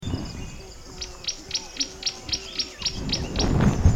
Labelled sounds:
Grey-backed Camaroptera (Camaroptera brevicaudata)
- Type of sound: call
- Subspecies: griseigula
- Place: Gwassi Hills (western foothills), Nyanza, Kenya
- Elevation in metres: 1150
- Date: 2015-10-31 08:40